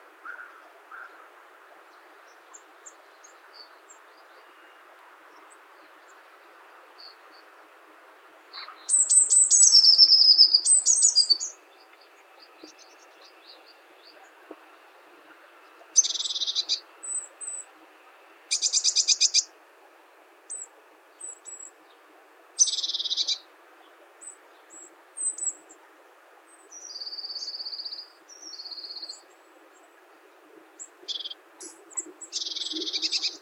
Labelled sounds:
Eurasian Blue Tit (Cyanistes caeruleus)